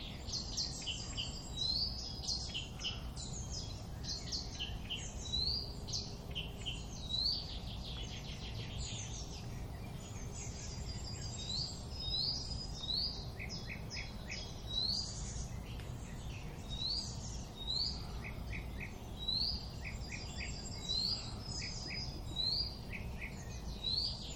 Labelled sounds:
Blyth's Reed Warbler (Acrocephalus dumetorum)